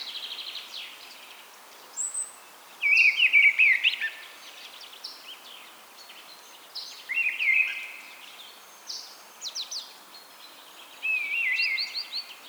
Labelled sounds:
Mistle Thrush (Turdus viscivorus)
- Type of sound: song